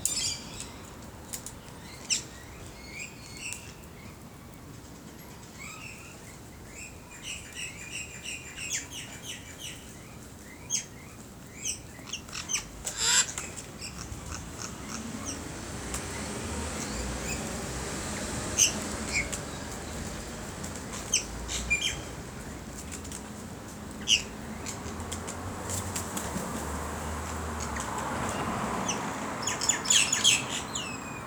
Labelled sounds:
Australian White Ibis (Threskiornis molucca)
- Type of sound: call